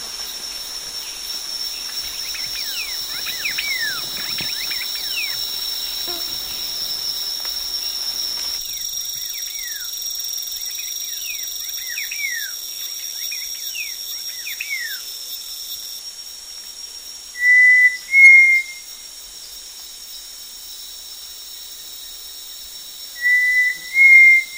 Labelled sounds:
Bornean Wren-Babbler (Ptilocichla leucogrammica)
- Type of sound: call, song
- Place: Borneo Rainforest Lodge, Danum Valley, Sabah, Borneo, Malaysia
- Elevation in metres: 170
- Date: 2015-04-16 15:30